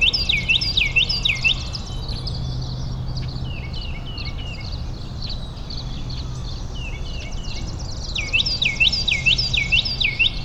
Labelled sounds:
Carolina Wren (Thryothorus ludovicianus)
- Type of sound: song